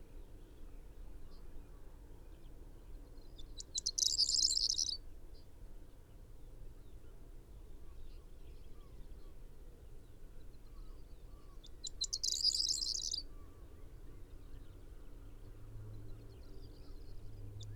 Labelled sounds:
Corn Bunting (Emberiza calandra)
- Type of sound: song